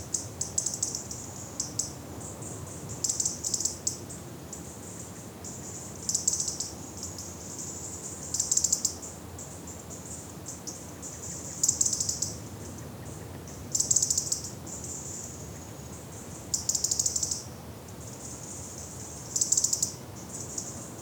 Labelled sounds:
European Robin (Erithacus rubecula)
- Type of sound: call